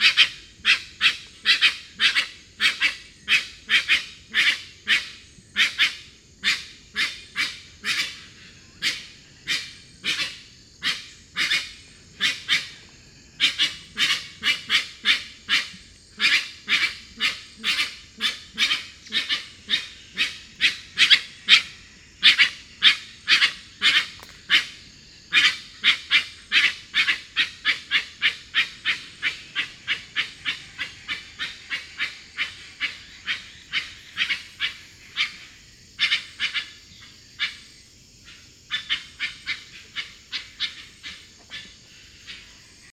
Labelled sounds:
Grey-winged Trumpeter (Psophia crepitans)
- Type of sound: call